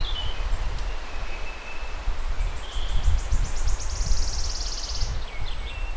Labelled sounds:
Wood Warbler (Phylloscopus sibilatrix)
- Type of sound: song
- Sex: male
- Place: Great Britain (near Redlynch), Hampshire, England, United Kingdom
- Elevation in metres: 120
- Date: 2021-05-04 10:00